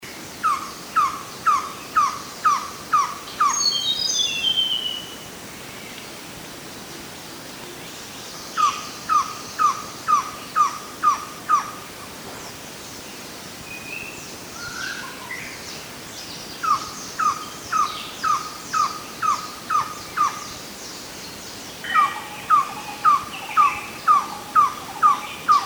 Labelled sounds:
Red-headed Trogon (Harpactes erythrocephalus)
- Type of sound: song
- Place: Khao Yai National Park, Trail 6, Thailand
- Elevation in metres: 750
- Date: 1983-03-07 08:30